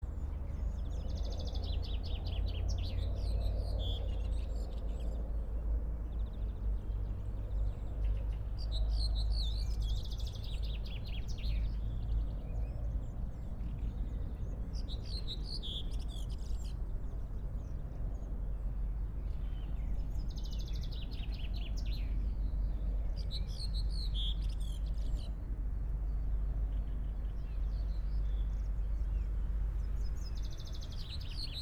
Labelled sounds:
Common Chaffinch (Fringilla coelebs)
- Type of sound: song
- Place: Cheboksary, Gorod Cheboksary, Chuvashia, Russian Federation
- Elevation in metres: 180
- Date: 2019-04-24 10:00